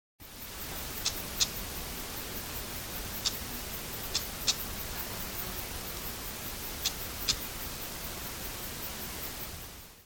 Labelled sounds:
Red-backed Shrike (Lanius collurio)
- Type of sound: call
- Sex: male
- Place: Belotrup, Strelcha, Pazardzhik Province, Bulgaria
- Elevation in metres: 650
- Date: 2015-07-18 19:44